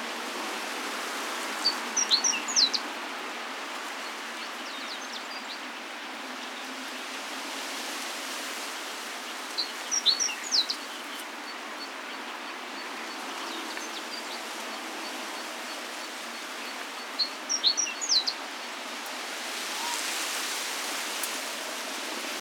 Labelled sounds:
Japanese Reed Bunting (Emberiza yessoensis)
- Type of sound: song